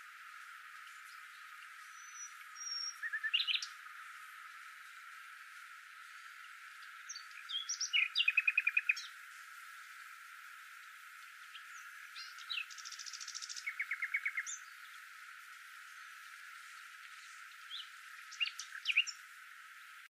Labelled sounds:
Common Nightingale (Luscinia megarhynchos)
- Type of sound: song